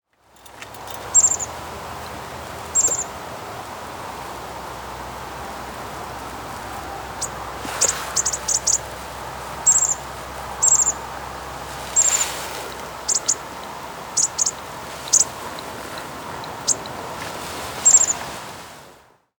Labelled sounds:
American Bushtit (Psaltriparus minimus)
- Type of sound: call, song
- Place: Lathrop State Park, Huerfano County, Colorado, United States
- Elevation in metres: 2000
- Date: 2022-03-18 14:12